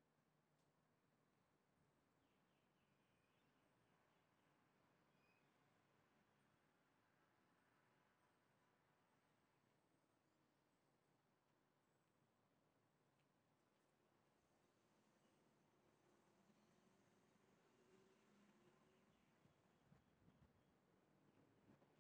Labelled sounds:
Common Myna (Acridotheres tristis)
- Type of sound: song